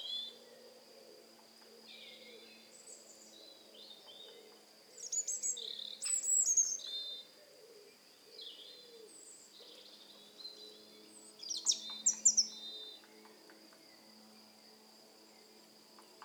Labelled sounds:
European Robin (Erithacus rubecula)
- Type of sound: song